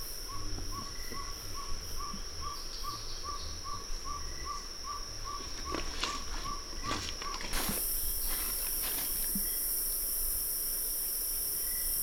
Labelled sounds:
Bar-tailed Trogon (Apaloderma vittatum)
- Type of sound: song
- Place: Bwindi Impenetrable National Park, Kanungu, Western Region, Uganda
- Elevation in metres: 1800
- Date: 2020-03-07 10:00